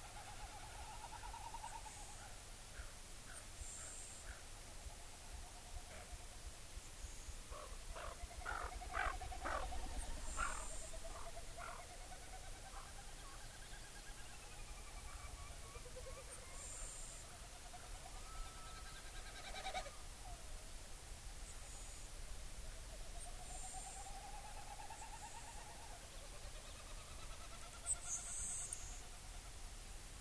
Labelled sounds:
Wilson's Snipe (Gallinago delicata)